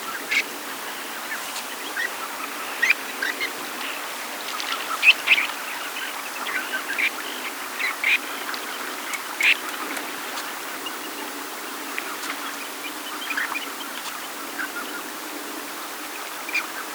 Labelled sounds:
Purple Sandpiper (Calidris maritima)
- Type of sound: call, flight call
- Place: Flatey Island, Iceland
- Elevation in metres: 0
- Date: 2018-07-17 10:00